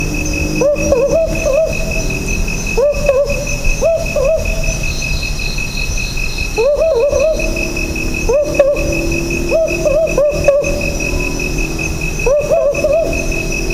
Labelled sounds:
Timor Boobook (Ninox fusca)
- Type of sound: song
- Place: Bipolo, Timor Barat, Indonesia
- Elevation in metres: 30
- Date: 2009-08-13 23:00